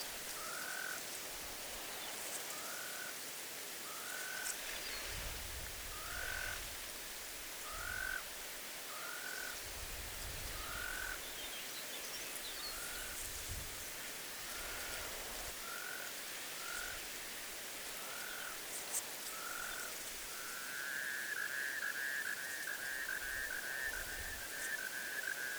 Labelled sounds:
Lapland Longspur (Calcarius lapponicus)
- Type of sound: song